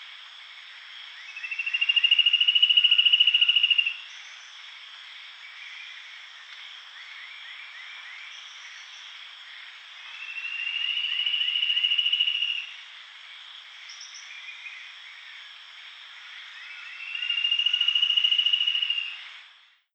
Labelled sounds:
Humaita Antbird (Myrmelastes humaythae)
- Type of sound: song